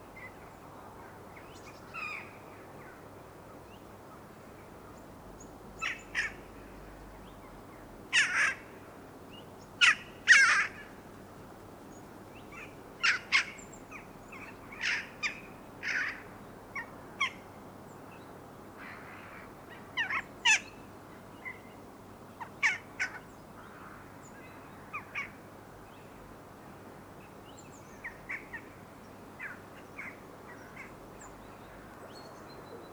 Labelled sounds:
Western Jackdaw (Coloeus monedula)
- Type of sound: call